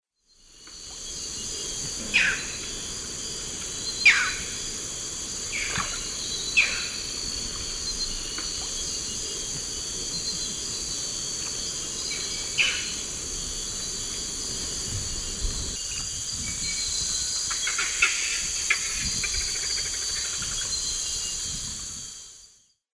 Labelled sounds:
Striated Heron (Butorides striata)
- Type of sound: call
- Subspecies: striata
- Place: Orellana: 'Yuturi Lodge', s-bank Río Napo, Ecuador
- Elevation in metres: 220